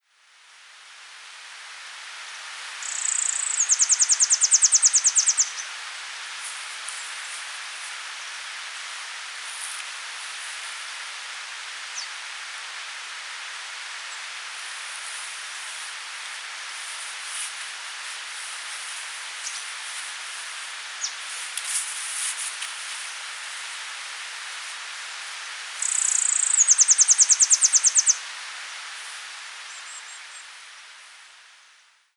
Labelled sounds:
Buff-barred Warbler (Phylloscopus pulcher)
- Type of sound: song
- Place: Yushu Zangzuzizhizhou, Qinghai Sheng, China
- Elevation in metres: 4200
- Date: 2018-09-25 10:30